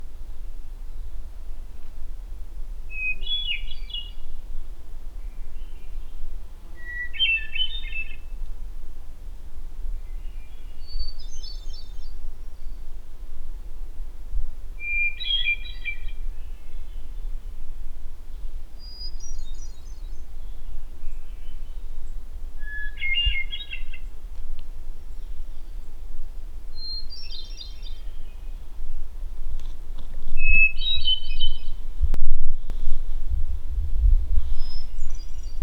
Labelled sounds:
Hermit Thrush (Catharus guttatus)
- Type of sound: song
- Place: Boy Scout Road, Oquossoc, Franklin County, Maine, United States
- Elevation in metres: 460
- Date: 2020-06-09 11:30